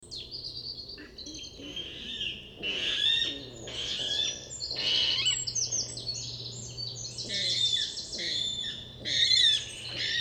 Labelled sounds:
Water Rail (Rallus aquaticus)
- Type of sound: call
- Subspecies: aquaticus
- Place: Jaulnes, Seine-et-Marne, Île-de-France, France
- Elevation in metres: 50
- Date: 2016-03-24 13:00
- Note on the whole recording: 3 birds probably. Two in one direction, the other responding in the opposite direction ( I have often turned my parabola ! )